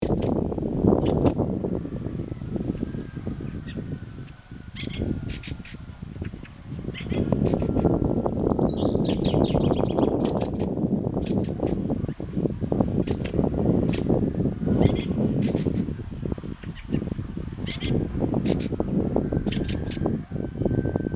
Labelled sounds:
Fieldfare (Turdus pilaris)
- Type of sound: song
- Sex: male
- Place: Toky, Pidvolochys'kyi district, Ternopil's'ka oblast, Ukraine
- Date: 2019-03-17 12:43